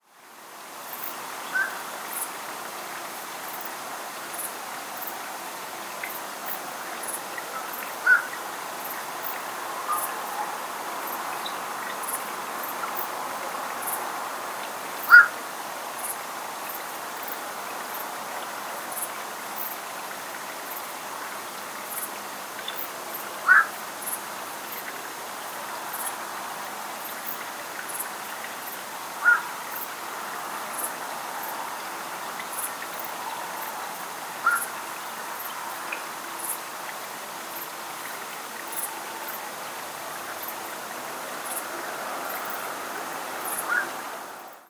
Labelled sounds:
Black-crowned Night Heron (Nycticorax nycticorax)
- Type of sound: flight call, nocturnal flightcall
- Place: Hägendorf, Olten, Solothurn, Switzerland
- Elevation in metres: 500
- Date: 2016-09-19 23:06